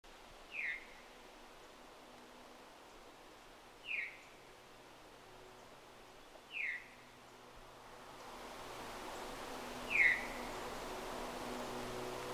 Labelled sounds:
Veery (Catharus fuscescens)
- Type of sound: call
- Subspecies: fuscescens
- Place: Fenton River near Lions Field, Mansfield, Tolland County, Connecticut, United States
- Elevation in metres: 70
- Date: 2017-05-11 19:30
- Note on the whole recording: Bird was 15m distant, perched about 1.5m up in a small tree in open woodland